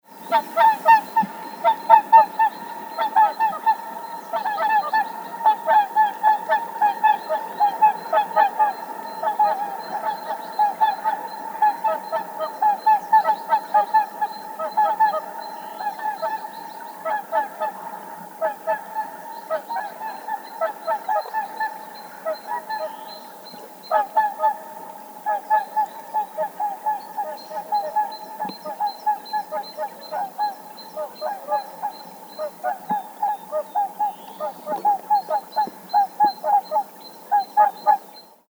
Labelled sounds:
Whooper Swan (Cygnus cygnus)
- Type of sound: flight call
- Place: Melkefoss, Sør-Varanger, Finnmark, Norway
- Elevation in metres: 30
- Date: 2016-04-05 17:13
- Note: Flying along the Pasvik River